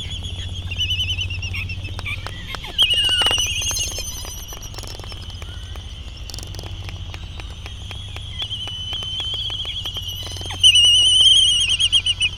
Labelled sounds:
Laysan Albatross (Phoebastria immutabilis)